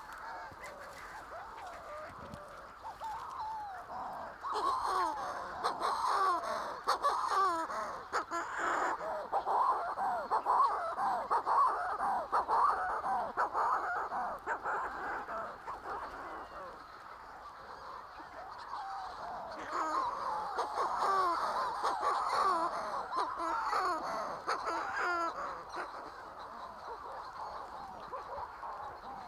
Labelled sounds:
Manx Shearwater (Puffinus puffinus)
- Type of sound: call